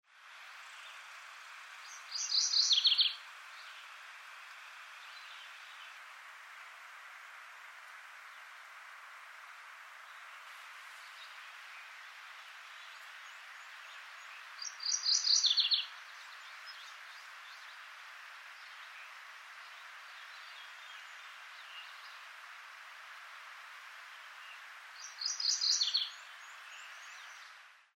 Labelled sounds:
Mourning Warbler (Geothlypis philadelphia)
- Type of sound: song
- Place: Parc national du Fjord-du-Saguenay (Baie-Sainte-Marguerite), La Haute-Côte-Nord, Québec, Canada
- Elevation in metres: 200
- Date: 2016-06-24 07:08
- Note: Habitat: shrubland, riparian vegetation, river, mature mixed forest